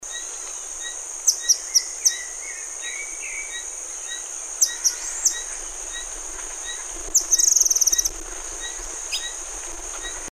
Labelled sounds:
White-throated Kingbird (Tyrannus albogularis)
- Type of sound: call, song
- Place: Tocantins, Brazil
- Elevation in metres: 340
- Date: 2009-11-02 10:30